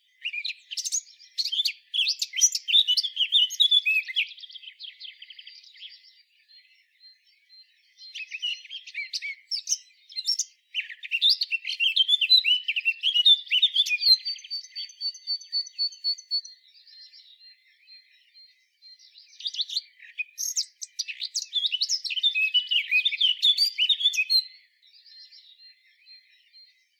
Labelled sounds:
Eurasian Blackcap (Sylvia atricapilla)
- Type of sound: song